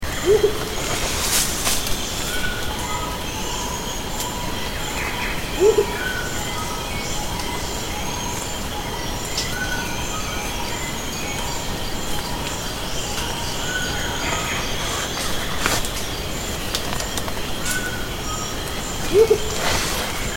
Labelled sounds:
Marbled Wood Quail (Odontophorus gujanensis)
- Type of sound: song
- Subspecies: gujanensis
- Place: Paragominas, PA, Brazil, Bacia 245
- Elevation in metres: 245
- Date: 2010-10-30 05:39
- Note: undisturbed primary forest with Guadua bamboo